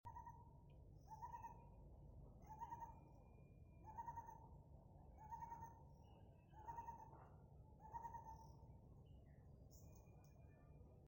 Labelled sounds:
Lineated Barbet (Psilopogon lineatus)
- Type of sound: call
- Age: adult
- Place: Dhaka, Bangladesh
- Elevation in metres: 20
- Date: 2020-12-07 09:00